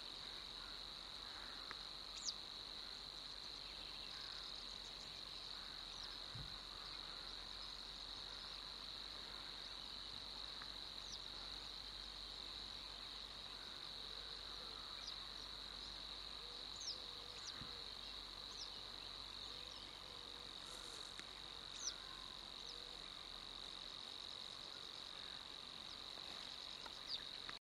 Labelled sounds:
Savi's Warbler (Locustella luscinioides)
- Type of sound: song